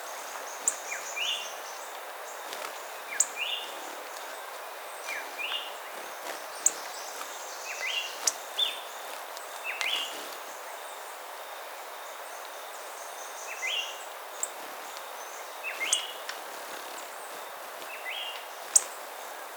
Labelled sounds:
Sword-billed Hummingbird (Ensifera ensifera)
- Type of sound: flight call
- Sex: male
- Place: El Palmar - arriba del Silencio, Corregimiento de Juntas, Ibagué, Tolima, Colombia
- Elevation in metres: 2600
- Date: 2020-08-16 10:30